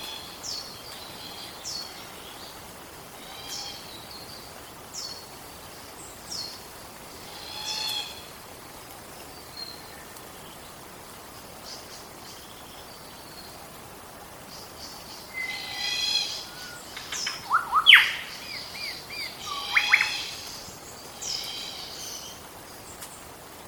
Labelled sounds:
Rufous Shrikethrush (Colluricincla rufogaster)
- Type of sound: song